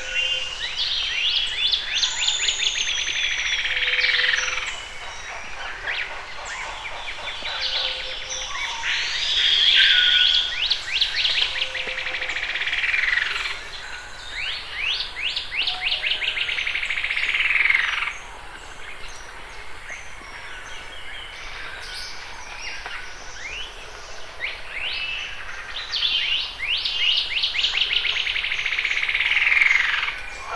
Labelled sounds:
Cinereous Antshrike (Thamnomanes caesius)
- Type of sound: song